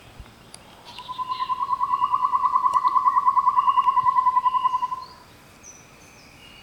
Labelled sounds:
Asian Barred Owlet (Glaucidium cuculoides)
- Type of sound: song
- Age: adult
- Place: Sai Yok, Sai Yok District, Kanchanaburi, Thailand
- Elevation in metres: 90
- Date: 2022-02-06 07:30